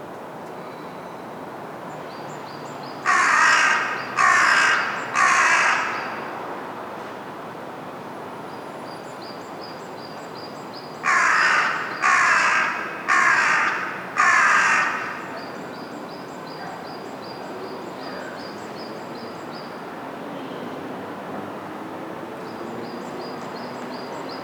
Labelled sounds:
Carrion Crow (Corvus corone)
- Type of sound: call